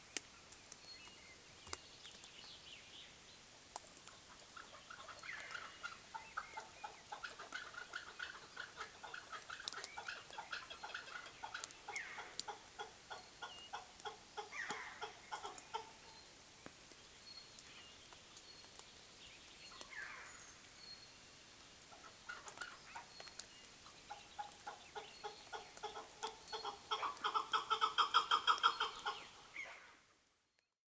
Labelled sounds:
Chukar Partridge (Alectoris chukar)
- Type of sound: song